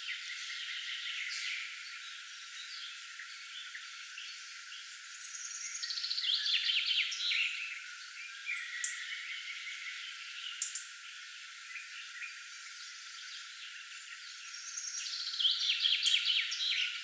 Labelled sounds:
European Robin (Erithacus rubecula)
- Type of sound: alarm call